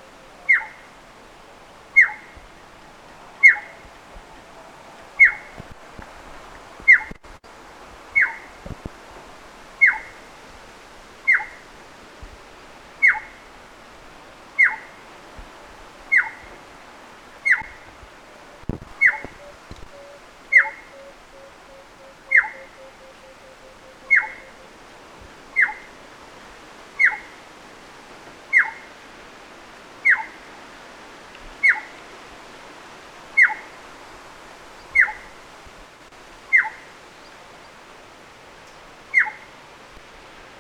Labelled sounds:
Black-headed Oriole (Oriolus larvatus)
- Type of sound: call